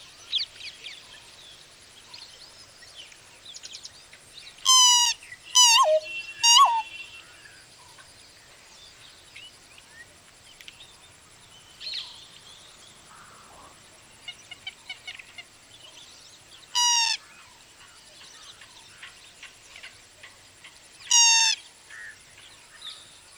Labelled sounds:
Pheasant-tailed Jacana (Hydrophasianus chirurgus)
- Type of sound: song